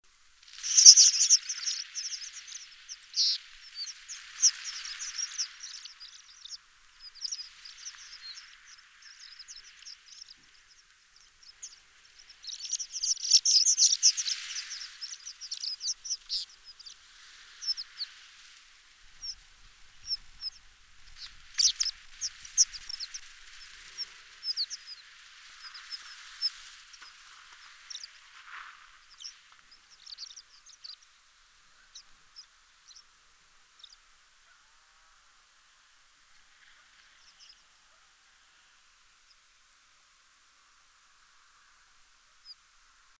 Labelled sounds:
Horned Lark (Eremophila alpestris)
- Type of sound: flight call
- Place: Gmina Zatory (near Wiktoryn), pułtuski, mazowieckie, Poland
- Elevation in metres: 100
- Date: 2016-01-09 15:00
- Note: Flock of about 50 birds flushed by male of Sparrowhawk